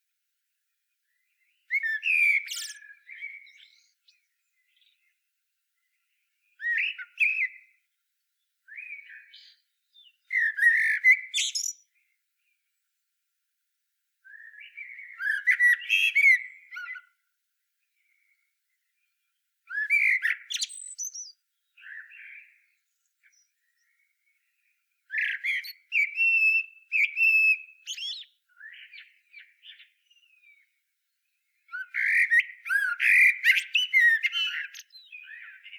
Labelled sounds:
Common Blackbird (Turdus merula)
- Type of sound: song